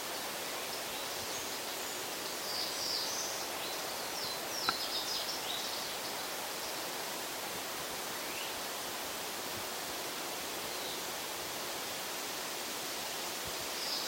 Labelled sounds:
Black-throated Blue Warbler (Setophaga caerulescens)
- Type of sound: song